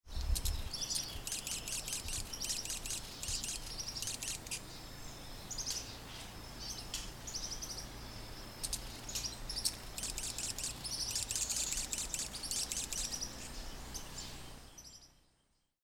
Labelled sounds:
Blue-tailed Emerald (Chlorostilbon mellisugus)
- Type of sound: song
- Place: Casa Upano, Macas, Morona-Santiago, Ecuador
- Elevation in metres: 980
- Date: 2012-07-06 08:32
- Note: Filtered version of XC116567. Song from a male, garden habitat